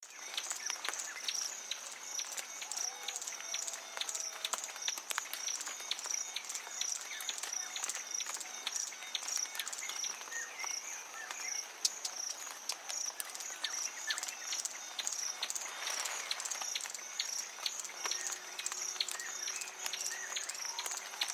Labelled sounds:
Grey-backed Camaroptera (Camaroptera brevicaudata)
- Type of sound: call
- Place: Tutume, Central District, Botswana
- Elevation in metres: 950
- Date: 2016-12-10 07:30
- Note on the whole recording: The bleating calling of the Grey-backed Camaroptera from low shrubs in mixed woodland